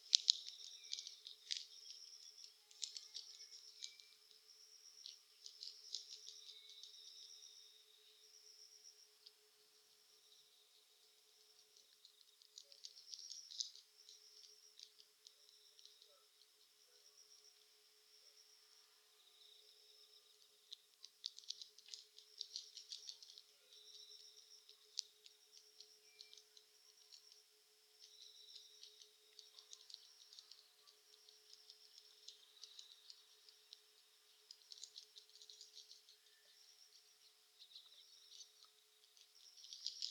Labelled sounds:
Himalayan Swiftlet (Aerodramus brevirostris)